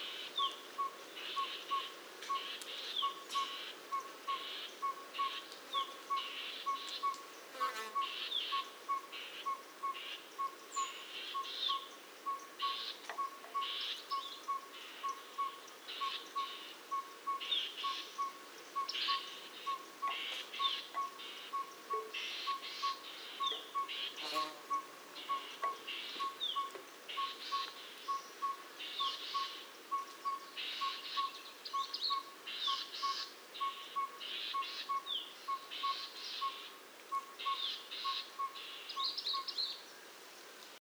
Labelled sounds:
Mountain Pygmy Owl (Glaucidium gnoma)
- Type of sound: call